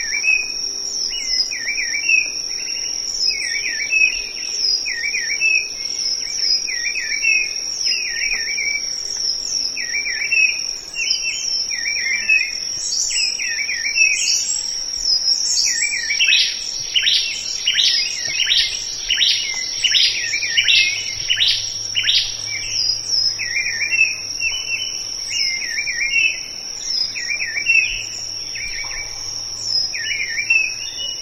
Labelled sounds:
White-breasted Wood Wren (Henicorhina leucosticta)
- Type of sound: song